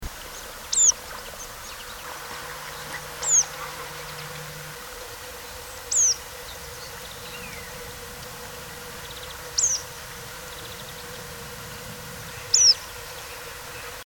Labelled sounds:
Red-throated Pipit (Anthus cervinus)
- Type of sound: call
- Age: adult
- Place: Lundbydiket, Angarn, Uppland, Sweden
- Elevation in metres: 10
- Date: 2021-09-11 06:53
- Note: Bird sitting on ground